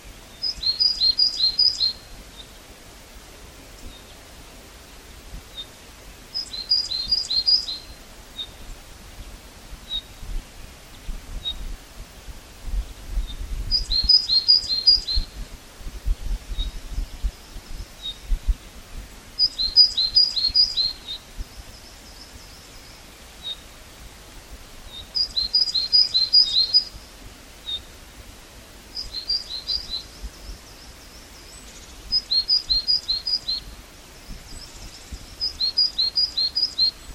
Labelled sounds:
Coal Tit (Periparus ater)
- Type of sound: song